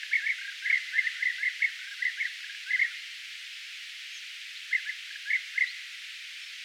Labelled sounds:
European Bee-eater (Merops apiaster)
- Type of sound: alarm call, call, flight call
- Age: adult
- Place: Koningsbosch, Echt-Susteren, Limburg, Netherlands
- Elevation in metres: 100
- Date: 2020-07-18 12:04